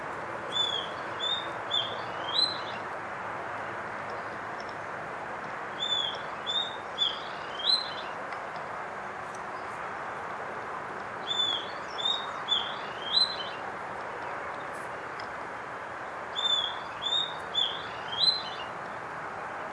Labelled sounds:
Southern Antpipit (Corythopis delalandi)
- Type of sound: song
- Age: adult
- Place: Parque Estadual Altamiro de Moura Pacheco, Goianápolis, Goiás, Brazil
- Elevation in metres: 800
- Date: 2022-08-19 6:26